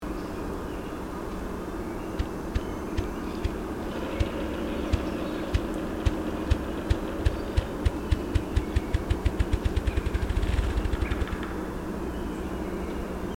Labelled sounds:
Ruffed Grouse (Bonasa umbellus)
- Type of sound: drumming
- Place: Lake Bemidji State Park, Beltrami, Minnesota, United States
- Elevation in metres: 420
- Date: 2013-05-06 7:06
- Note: Likely the same individual as XC132863, recorded in the same spot the next morning. Bird seen flapping its wings (though at a distance and highly obscured by understory vegetation) during the recording. Recorded with homemade parabolic reflector from about 50m